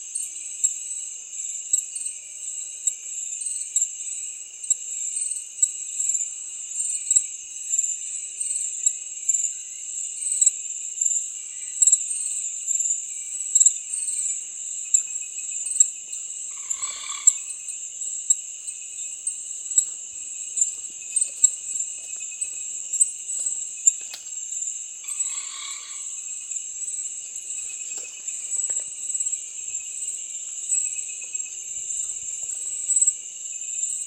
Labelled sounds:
Rufous-sided Broadbill (Smithornis rufolateralis)
- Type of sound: song